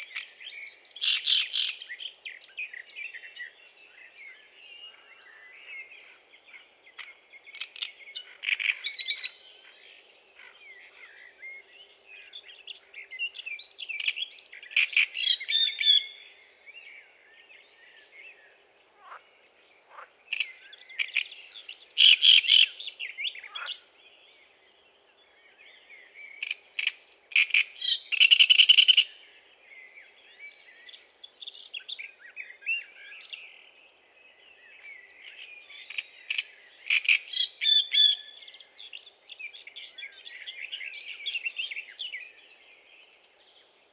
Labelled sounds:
Great Reed Warbler (Acrocephalus arundinaceus)
- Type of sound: song